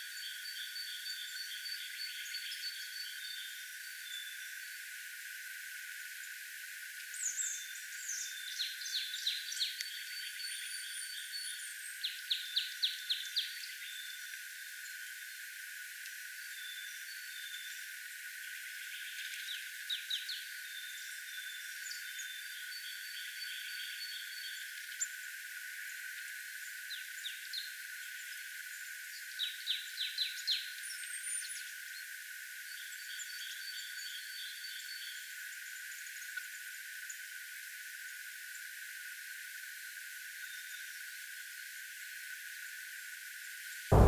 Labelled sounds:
Marsh Tit (Poecile palustris)
- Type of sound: song